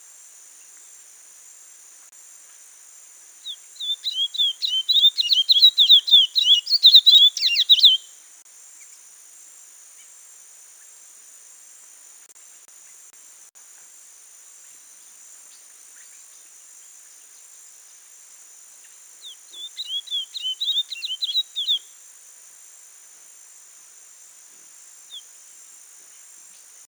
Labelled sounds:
Chestnut-bellied Seed Finch (Sporophila angolensis)